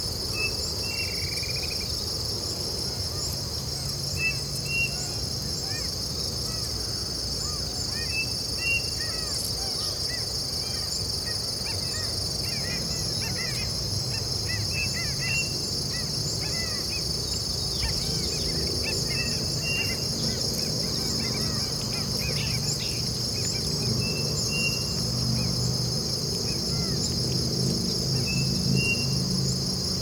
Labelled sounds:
Striped Cuckoo (Tapera naevia)
- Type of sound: song
- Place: Ilha do Pontal, Piratininga, Niterói, Brazil
- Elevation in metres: 0
- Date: 2021-05-08 06:30